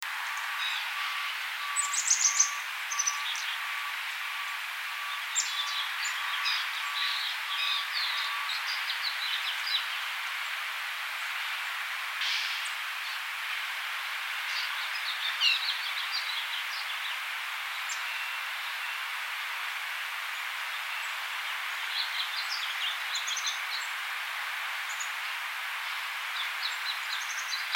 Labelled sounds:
White-breasted Nuthatch (Sitta carolinensis)
- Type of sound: call
- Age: adult
- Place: Willamette Bluff, North Portland, Multnomah County, Oregon, United States
- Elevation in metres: 50
- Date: 2019-08-14 09:21